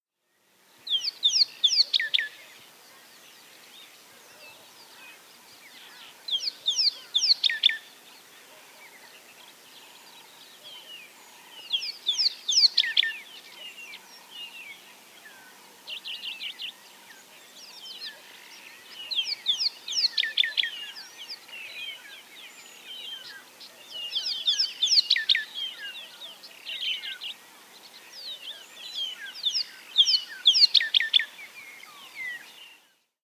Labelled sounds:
Rattling Cisticola (Cisticola chiniana)
- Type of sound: song
- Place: Just N of Satara Rest Camp, Kruger National Park, Mpumalanga, South Africa
- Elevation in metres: 280
- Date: 1994-12-01 06:30